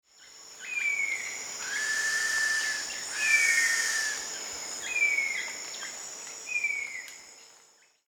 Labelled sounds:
Yellow-throated Woodpecker (Piculus flavigula)
- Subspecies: flavigula
- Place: Roura, Montagne Maripa, French Guiana
- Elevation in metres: 30
- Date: 2010-07-15